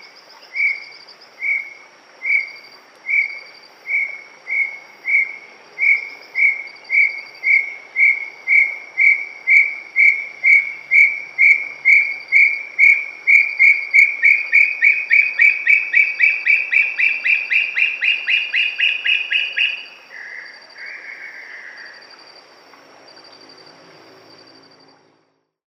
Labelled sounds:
Brown Tinamou (Crypturellus obsoletus)
- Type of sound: song